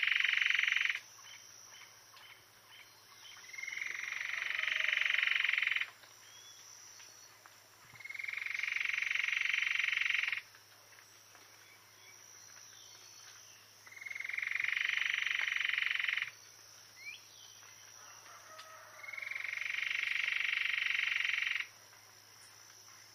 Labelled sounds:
Cherrie's Antwren (Myrmotherula cherriei)